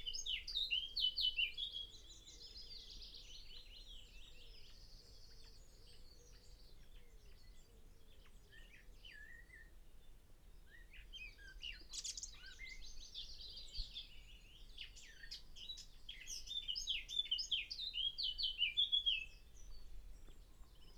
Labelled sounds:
Eurasian Blackcap (Sylvia atricapilla)
- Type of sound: song